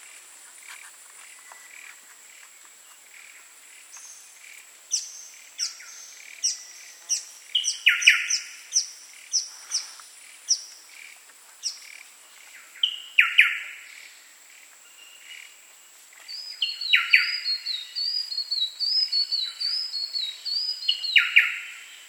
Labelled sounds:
Tropical Gnatcatcher (Polioptila plumbea)